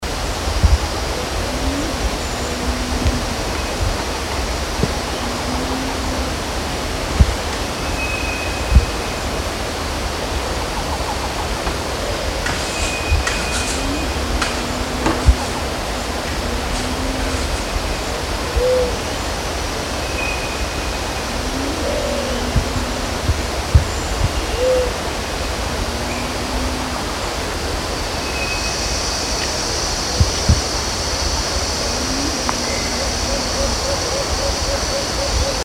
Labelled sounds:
Chestnut-bellied Imperial Pigeon (Ducula brenchleyi)
- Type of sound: song
- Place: lower Baranaigasi Ridge, Makira, Solomon Islands
- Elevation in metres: 350
- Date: 2006-12-07 10:00
- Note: Not seen. Tape ref. B 436-440, -442